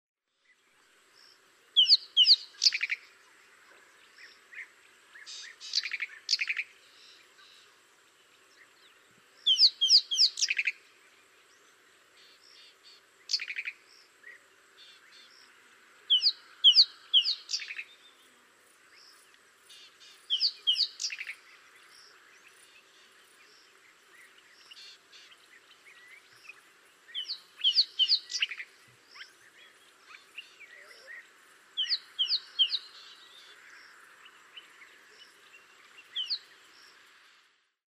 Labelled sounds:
Rattling Cisticola (Cisticola chiniana)
- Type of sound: song
- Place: Cheetah Inn area, Hoedspruit, Limpopo, South Africa
- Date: 2013-02-11 07:00